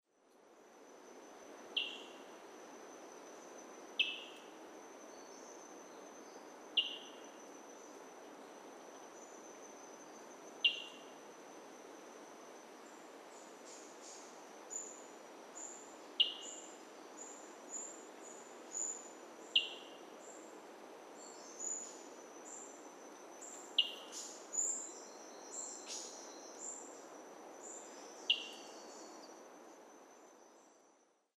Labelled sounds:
Graceful Honeyeater (Microptilotis gracilis)
- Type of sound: call
- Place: Daintree National Park, Queensland, Australia
- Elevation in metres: 20
- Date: 2015-08-15 16:30